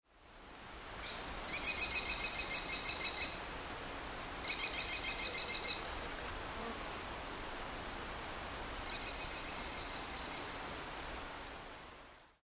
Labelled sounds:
American Kestrel (Falco sparverius)
- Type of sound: call
- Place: Briones Reservoir Overlook, Contra Costa County, California, United States
- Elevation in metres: 180
- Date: 2020-10-06 11:30
- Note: Flyover at the edge of the Reservoir. High pass filter